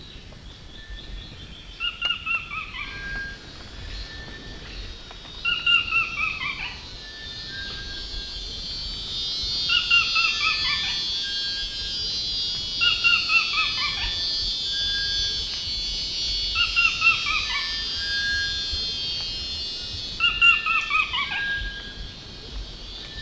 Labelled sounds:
Buff-throated Foliage-gleaner (Automolus ochrolaemus)
- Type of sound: call
- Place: Noel Kempff Mercado National Park, Los Fierros, Bolivia
- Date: 2002-10-27
- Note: Perch height 1 m. Distance to mike: 25 m. series of calls/songs. Habitat: Evergreen lowland forest, Terra firme forest. Ref: NKM01A40